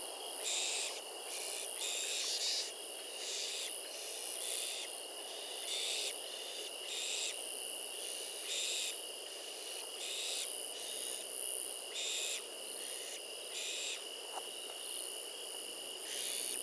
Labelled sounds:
American Barn Owl (Tyto furcata)